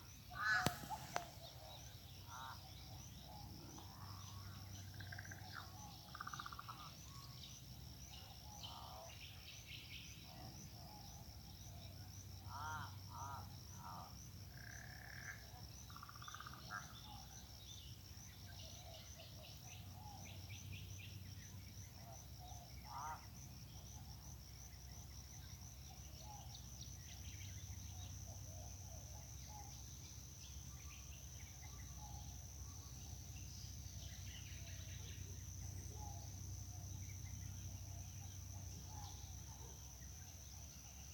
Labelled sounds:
Torresian Crow (Corvus orru)
- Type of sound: song, subsong
- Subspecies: cecilae
- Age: adult
- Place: Muirhead, City of Darwin, Northern Territory, Australia
- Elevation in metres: 20
- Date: 2022-05-21 07:54
- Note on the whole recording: some subsong and song, great variety of vocalisations, including soft guttural clicking; some of this vocalisation seemed to be direct towards a Black Kite perched on same tree branch, especially the louder calls towards end of recording